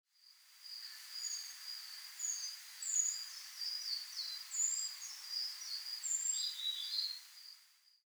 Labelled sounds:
Bar-tailed Treecreeper (Certhia himalayana)
- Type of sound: call
- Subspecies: yunnanensis
- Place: Wu Wei Temple, Dali, Yunnan, China
- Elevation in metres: 2300
- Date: 2021-07-18 09:00